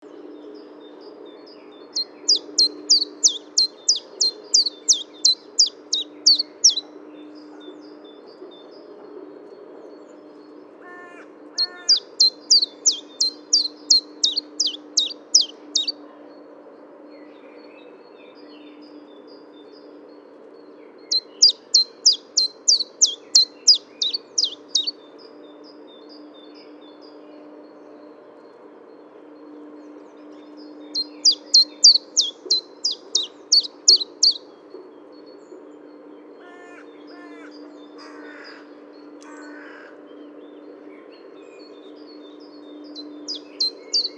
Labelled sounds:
Common Chiffchaff (Phylloscopus collybita)
- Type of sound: song
- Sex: male
- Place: Paris, Arrondissement de Paris, Île-de-France, France
- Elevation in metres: 50
- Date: 2020-03-07 09:30
- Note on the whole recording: migration